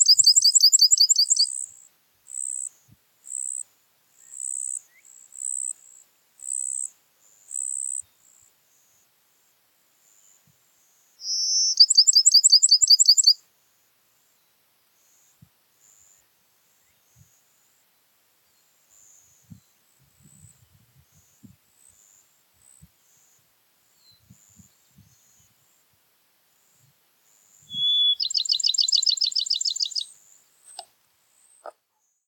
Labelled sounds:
Bachman's Sparrow (Peucaea aestivalis)
- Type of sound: song